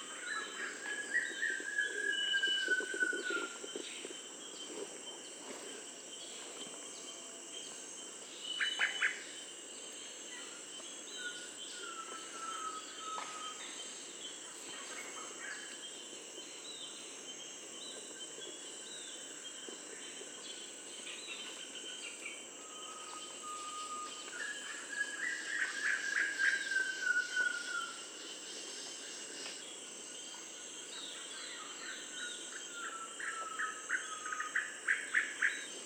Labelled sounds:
Green-tailed Bristlebill (Bleda eximius)
- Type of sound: song